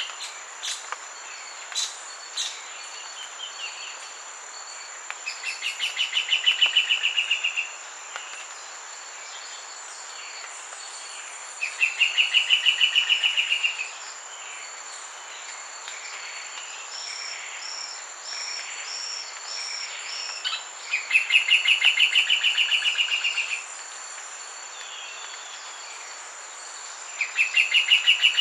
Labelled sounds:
Dusky Antbird (Cercomacroides tyrannina)